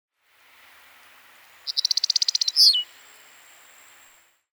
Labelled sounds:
Eastern Meadowlark (Sturnella magna)
- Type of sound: flight call
- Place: River Lakes Conservation Area near Viera, Brevard Co, Florida, United States
- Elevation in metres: 0
- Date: 2014-03-01 10:45
- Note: called in low flight across grasslands just before landing ranch grasslands